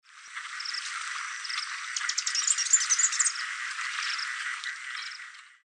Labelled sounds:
Red-chested Sunbird (Cinnyris erythrocercus)
- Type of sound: song
- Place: Gwassi Hills (western foothills), Nyanza, Kenya
- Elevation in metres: 1150
- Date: 2015-10-31 10:05
- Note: Song from top of partially submerged lakeshore trees